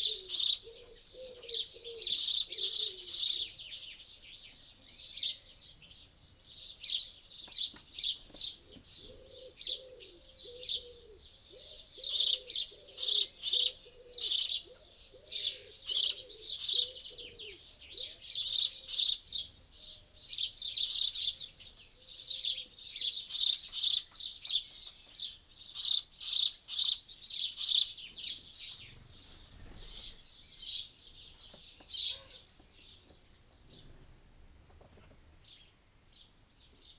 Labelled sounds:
House Sparrow (Passer domesticus)
- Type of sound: call